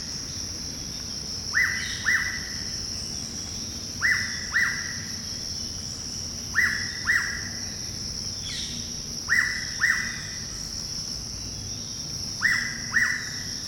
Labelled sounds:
Hooded Pitta (Pitta sordida)
- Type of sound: call